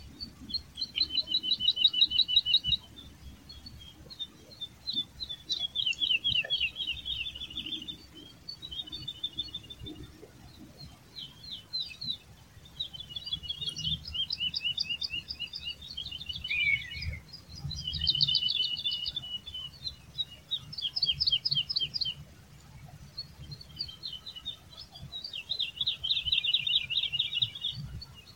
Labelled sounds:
Woodlark (Lullula arborea)
- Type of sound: song
- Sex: male
- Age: adult
- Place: Lapovci, Općina Trnava, Osječko-baranjska županija, Croatia
- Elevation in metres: 140
- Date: 2021-02-25 10:30
- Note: two males singing in flight